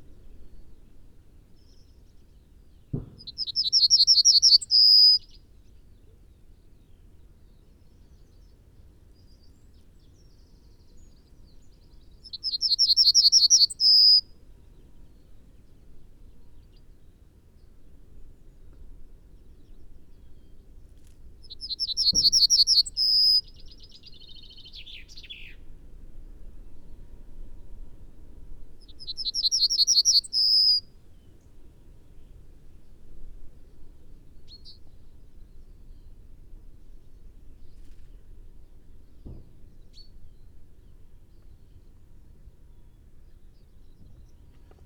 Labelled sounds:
Yellowhammer (Emberiza citrinella)
- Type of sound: song